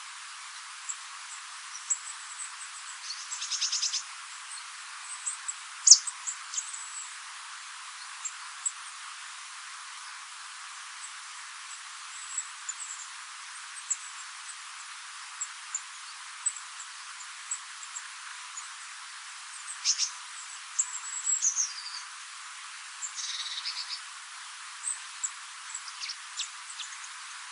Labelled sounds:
Eurasian Blue Tit (Cyanistes caeruleus)
- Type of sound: call